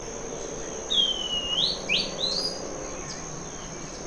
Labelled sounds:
Russet-winged Schiffornis (Schiffornis stenorhyncha)
- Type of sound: song
- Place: San Juan de Colon, Tachira, Venezuela
- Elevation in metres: 200
- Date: 1996-12-21 06:00
- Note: ID certainty 100%. (Archiv. tape 49 side B track 15 seq. D)